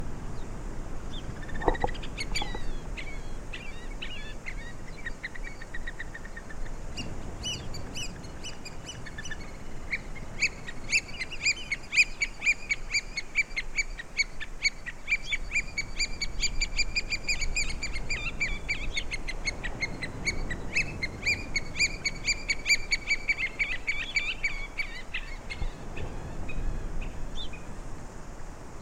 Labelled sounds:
Variable Oystercatcher (Haematopus unicolor)
- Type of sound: song
- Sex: female, male
- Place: Torrent Bay, Tasman, New Zealand
- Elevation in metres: 0
- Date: 2018-02-02 08:00
- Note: 2 display birds